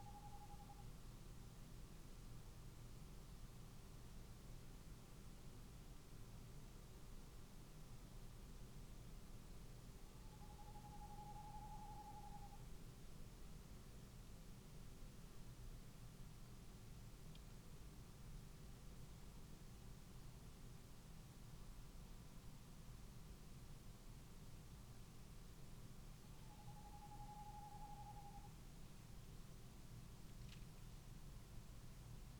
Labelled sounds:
Tawny Owl (Strix aluco)